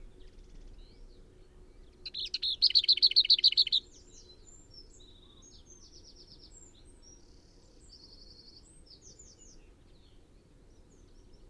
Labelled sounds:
Lesser Whitethroat (Curruca curruca)
- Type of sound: song
- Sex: male
- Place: Ryedale District (near Helperthorpe), North Yorkshire, England, United Kingdom
- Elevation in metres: 80
- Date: 2014-04-21 06:32